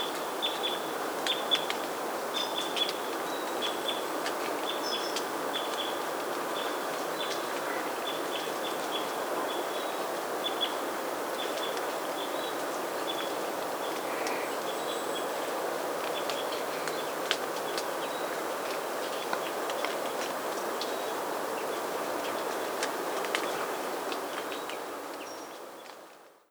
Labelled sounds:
Parrot Crossbill (Loxia pytyopsittacus)
- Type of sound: flight call